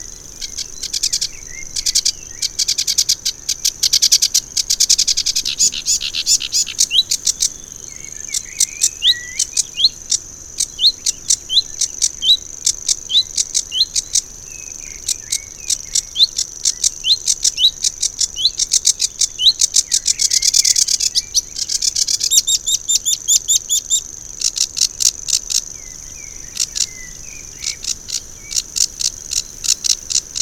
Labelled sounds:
Sedge Warbler (Acrocephalus schoenobaenus)
- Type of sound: song